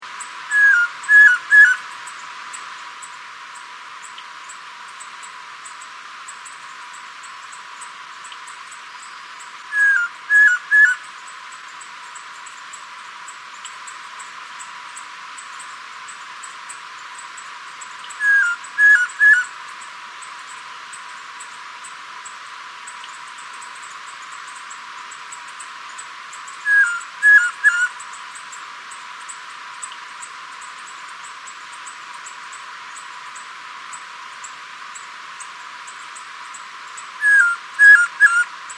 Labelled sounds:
Rufous-faced Antpitta (Grallaria erythrotis)
- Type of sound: song
- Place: Old road Cochabamba - Villa Tunari; Carrasco NP, Cochabamba, Bolivia
- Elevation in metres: 450
- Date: 1997-10-02 9:59
- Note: After playback. Recorded from 3 m away. At 2100 m